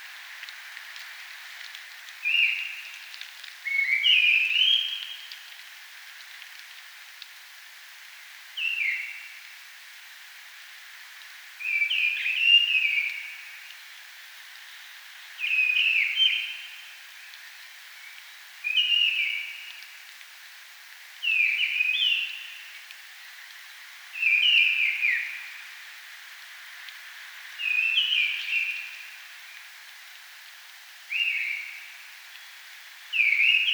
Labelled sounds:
Mistle Thrush (Turdus viscivorus)
- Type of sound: song